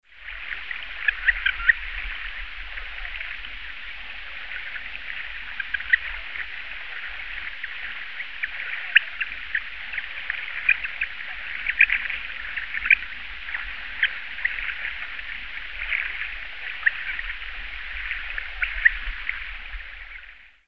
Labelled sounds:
Silvery Grebe (Podiceps occipitalis)
- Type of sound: song
- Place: Laguna Leleque, Chubut, Argentina